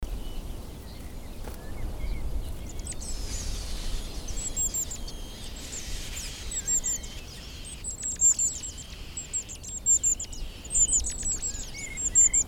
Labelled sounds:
Long-tailed Tit (Aegithalos caudatus)
- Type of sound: begging call, call, flight call
- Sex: female, male
- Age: juvenile
- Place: Ryedale District (near Helperthorpe), North Yorkshire, England, United Kingdom
- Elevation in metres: 80
- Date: 2012-05-22 05:55
- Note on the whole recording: Soundscape made near to a longtail tit nest ... binaural recording with a dummy head